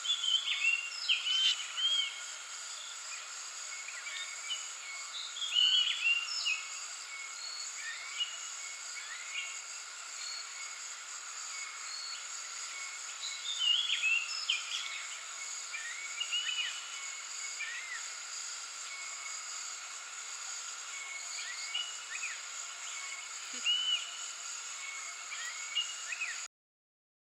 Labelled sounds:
Black-thighed Falconet (Microhierax fringillarius)
- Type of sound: call